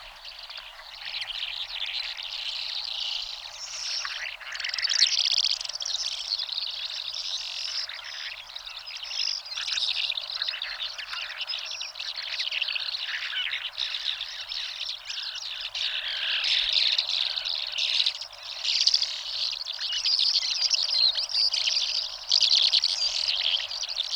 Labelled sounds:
Calandra Lark (Melanocorypha calandra)
- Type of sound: flight call, song
- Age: adult
- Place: Alt Segura (near Cieza), Murcia, Región de Murcia, Spain
- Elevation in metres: 360
- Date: 2022-03-28 15:00
- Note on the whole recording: Singing over field (dry stony area)